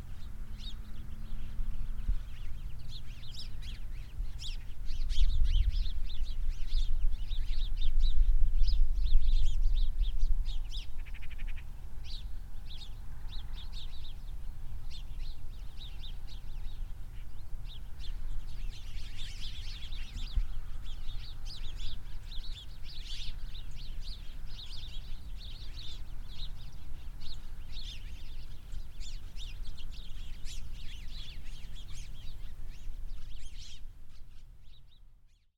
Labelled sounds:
Spanish Sparrow (Passer hispaniolensis)